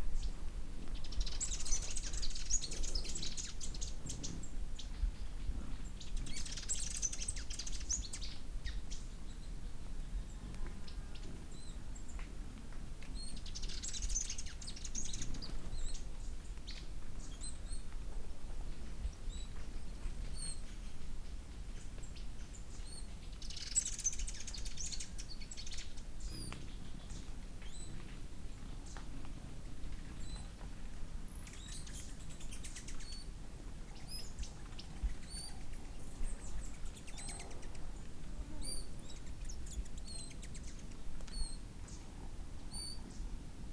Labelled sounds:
Superciliaried Hemispingus (Thlypopsis superciliaris)
- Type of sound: song